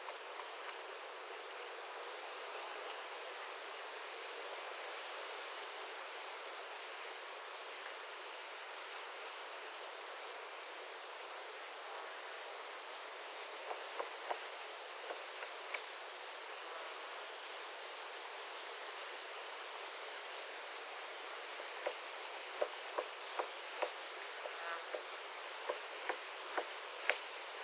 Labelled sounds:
Black Woodpecker (Dryocopus martius)
- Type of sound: call